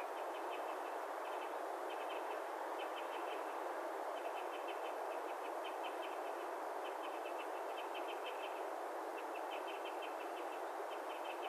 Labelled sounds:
Red Crossbill (Loxia curvirostra)
- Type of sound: call